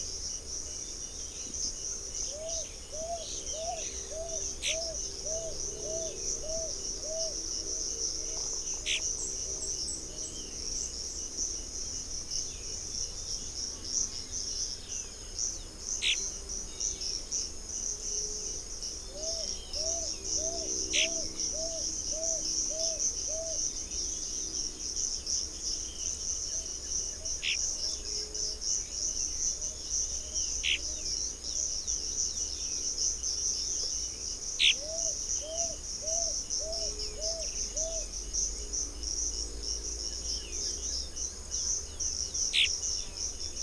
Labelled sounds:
Picui Ground Dove (Columbina picui)
- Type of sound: song
- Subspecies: strepitans
- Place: Poções, State of Bahia, Brazil
- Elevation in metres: 850
- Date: 2023-01-07 9:00